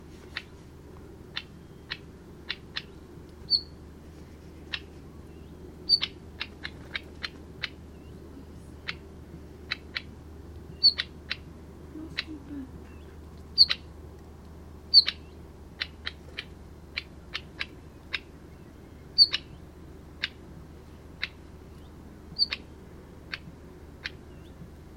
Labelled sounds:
Bluethroat (Luscinia svecica)
- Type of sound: call
- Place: Kvitbergfjellet, Tromsø, Norway
- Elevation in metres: 350
- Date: 2012-07-10 11:00